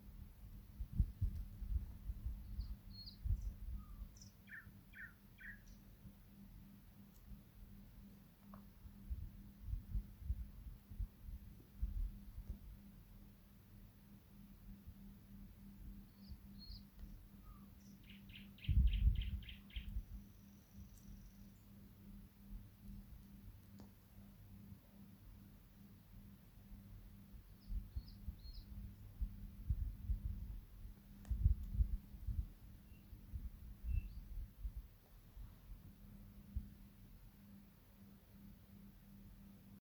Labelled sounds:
Thrush Nightingale (Luscinia luscinia)
- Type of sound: song